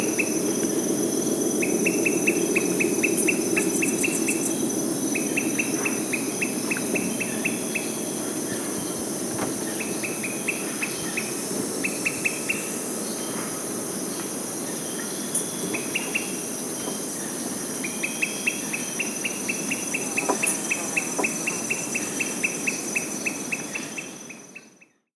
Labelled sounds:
Olive-sided Flycatcher (Contopus cooperi)
- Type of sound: call
- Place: Reserva Natural La Isla Escondida, Orito, Putumayo, Colombia
- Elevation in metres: 850
- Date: 2018-12-30 17:00